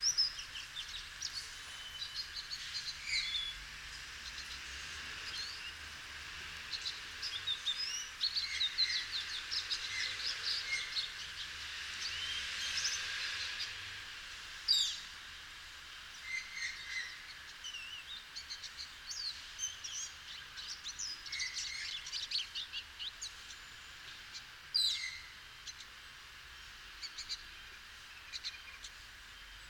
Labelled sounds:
Lesser Goldfinch (Spinus psaltria)
- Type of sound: call, song
- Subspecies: psaltria
- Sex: female, male
- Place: Xalapa-Enríquez, Xalapa, Veracruz, Mexico
- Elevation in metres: 1400
- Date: 2021-01-18 14:30
- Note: Wildtronics mono amplified Dr05 tascam